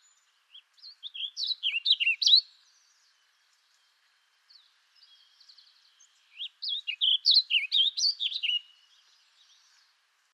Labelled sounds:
Warbling Vireo (Vireo gilvus)